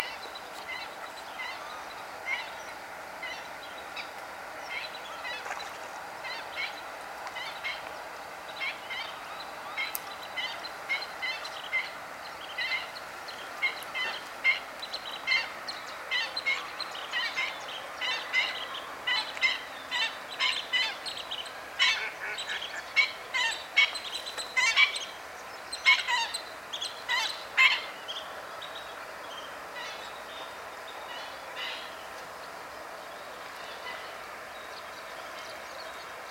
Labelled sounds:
Black-winged Stilt (Himantopus himantopus)
- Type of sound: flight call
- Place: L'Alt Empordà (near Castelló d'Empúries), Girona, Catalunya, Spain
- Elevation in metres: 0
- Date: 2016-08-09 06:30
- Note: a group of 3 or 4 flying over me, high pass filter